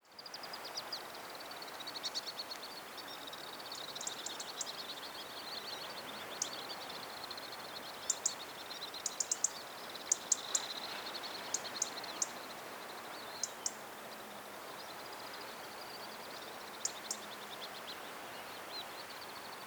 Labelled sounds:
Alpine Swift (Tachymarptis melba)
- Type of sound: flight call
- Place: Marseille, Bouches-du-Rhône, Provence-Alpes-Côte d'Azur, France
- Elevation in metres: 0
- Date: 2016-10-01 20:30
- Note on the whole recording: A group of 30 birds rather high in the sky. High-pass filtered (1000Hz, 6dB)